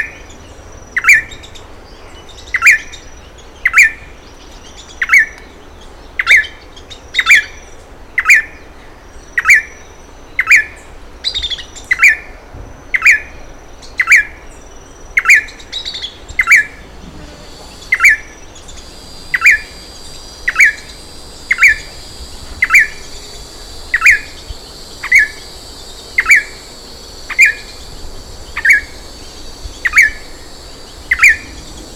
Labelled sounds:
Long-billed Wren (Cantorchilus longirostris)
- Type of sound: call